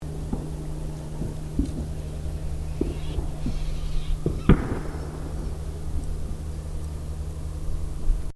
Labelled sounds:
Wilson's Snipe (Gallinago delicata)
- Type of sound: call
- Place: Wood Buffalo (near Fort McMurray), Division No. 16, Alberta, Canada
- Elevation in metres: 260
- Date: 2015-06-24 23:00
- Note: After the Snipe, harsh main sound. Maybe a variation of something?